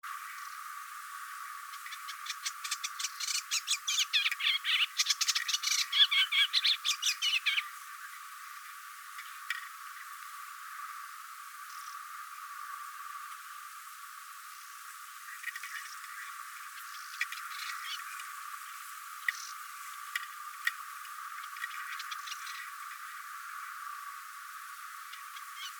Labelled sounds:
Eastern Olivaceous Warbler (Iduna pallida)
- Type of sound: song
- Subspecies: elaeica
- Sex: male
- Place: Kitab, Kitab District, Kashkadarya Province, Uzbekistan
- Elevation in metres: 650
- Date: 2014-05-10 17:30